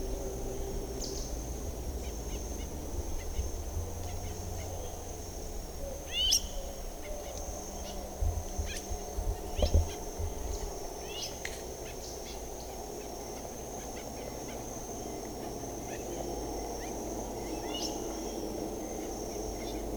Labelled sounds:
Olive Bulbul (Iole viridescens)
- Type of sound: call